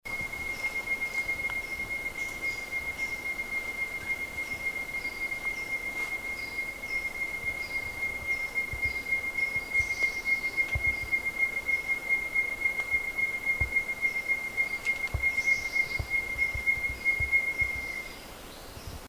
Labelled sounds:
Black-capped Robin (Heteromyias armiti)
- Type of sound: song
- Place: near 'Ambua Lodge', Southern Highlands, Papua New Guinea
- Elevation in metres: 2550
- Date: 2009-08-04 10:30